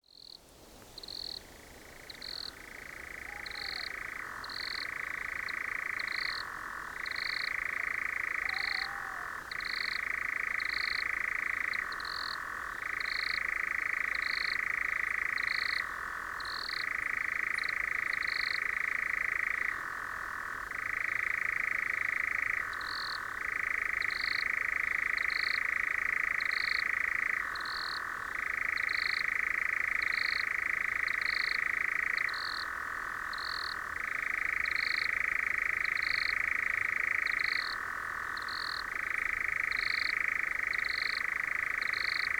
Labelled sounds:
European Nightjar (Caprimulgus europaeus)
- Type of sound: song
- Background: Tawny Owl (Strix aluco)
- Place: Axat, Aude, Occitanie, France
- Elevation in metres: 550
- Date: 2021-05-22 23:00
- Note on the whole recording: dc-r302 + en272 clippy stereo xlr